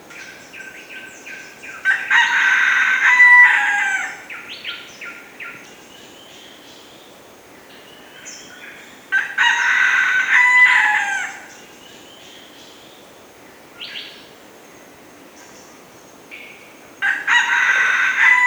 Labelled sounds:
Red Junglefowl (Gallus gallus)
- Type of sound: song
- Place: Puerto Princesa Subterranean NP, Sabang, Palawan, Philippines
- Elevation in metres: 20
- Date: 1985-04-05 07:45